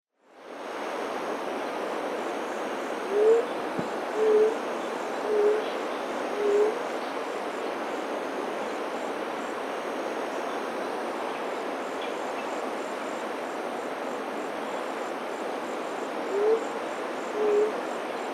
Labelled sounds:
Black-billed Coucal (Centropus bernsteini)
- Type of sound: song
- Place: Tabubil, Western Province, Papua New Guinea
- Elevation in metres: 430
- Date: 2013-02-10 07:50
- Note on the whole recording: Edge of Tabubil golf course. Some noise reduction applied